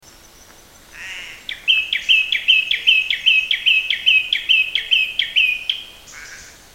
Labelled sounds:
Rufous-tailed Tailorbird (Orthotomus sericeus)
- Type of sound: song
- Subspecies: sericeus
- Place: Palawan, forest near Sabang, Philippines
- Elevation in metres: 100
- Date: 2010-04-22